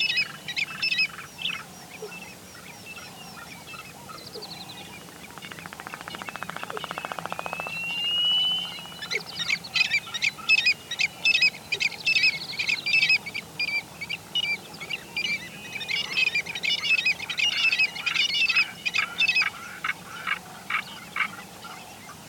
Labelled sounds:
Orange River Francolin (Scleroptila gutturalis)
- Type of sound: song